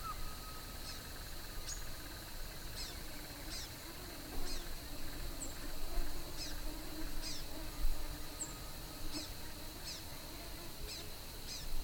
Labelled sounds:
Green-backed Trogon (Trogon viridis)